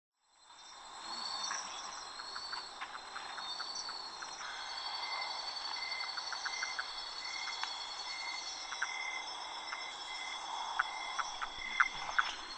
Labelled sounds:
Black-shouldered Nightjar (Caprimulgus nigriscapularis)
- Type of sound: call
- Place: Shai Hills Resource Reserve, Ghana
- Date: 2022-03-09 19:00
- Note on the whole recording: Soft calls in flight and a few song phrases